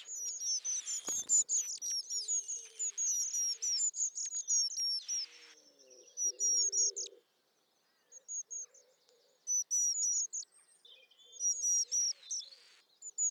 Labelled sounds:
Long-tailed Tit (Aegithalos caudatus)